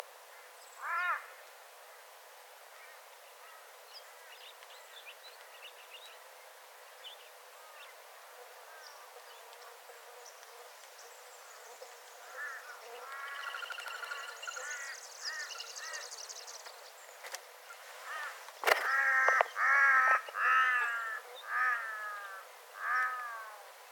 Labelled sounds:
Torresian Crow (Corvus orru)
- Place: Coolmunda, Goondiwindi Regional, Queensland, Australia
- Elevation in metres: 320
- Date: 2023-09-29 12:00